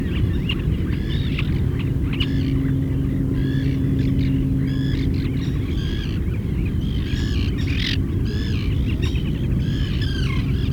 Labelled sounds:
Common Tern (Sterna hirundo)
- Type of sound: call
- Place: Chatham, Barnstable County, Massachusetts, United States
- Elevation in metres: 0
- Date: 2001-08-16